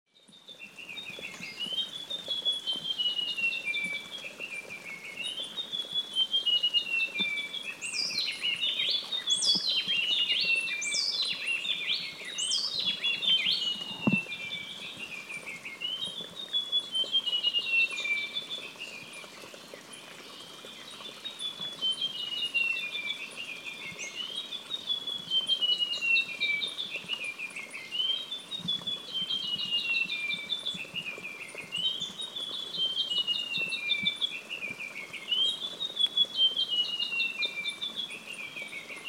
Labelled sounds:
Russet-crowned Warbler (Myiothlypis coronata)
- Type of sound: song
- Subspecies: elata
- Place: Maldonado, Carchi, Ecuador
- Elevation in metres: 1900
- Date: 2014-08-21 07:00